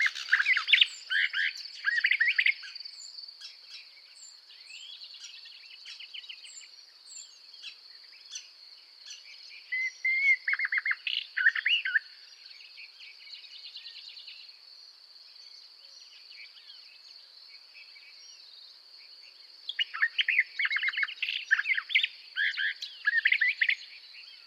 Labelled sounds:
Curve-billed Thrasher (Toxostoma curvirostre)
- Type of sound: song